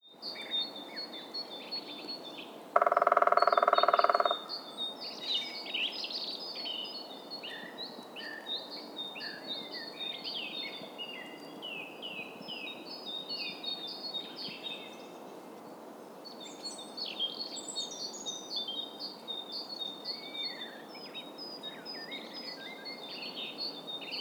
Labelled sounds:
Grey-headed Woodpecker (Picus canus)
- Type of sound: drumming
- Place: Offenbach (near Langen), Darmstadt, Hessen, Germany
- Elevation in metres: 110
- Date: 2023-04-14 15:30